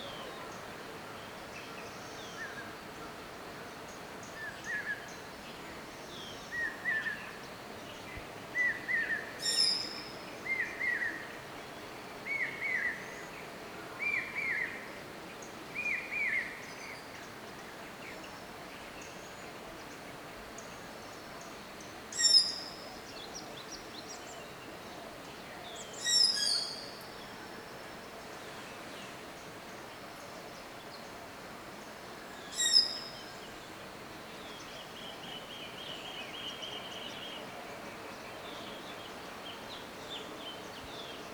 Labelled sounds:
Southern Hill Myna (Gracula indica)
- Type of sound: call